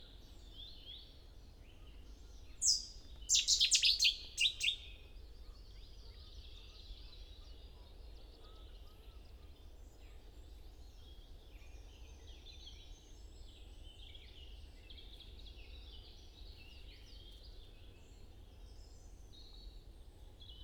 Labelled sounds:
Cetti's Warbler (Cettia cetti)
- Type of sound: song
- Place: Mendip District (near Westhay), Somerset, England, United Kingdom
- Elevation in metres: 0
- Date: 2017-05-13 06:14